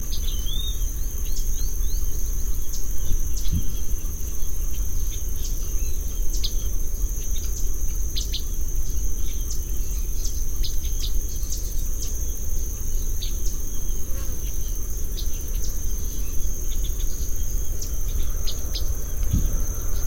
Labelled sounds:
Eastern Wood Pewee (Contopus virens)
- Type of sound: call, song
- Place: Minatitlan, refineria de SAnta Alejandrina, Veracruz, Mexico
- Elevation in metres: 40
- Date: 2013-09-16 10:30